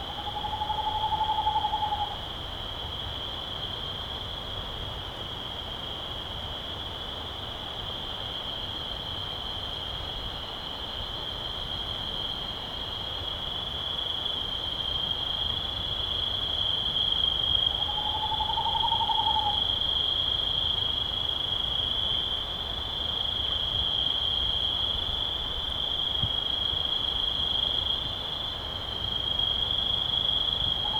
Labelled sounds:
Santa Marta Screech Owl (Megascops gilesi)
- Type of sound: song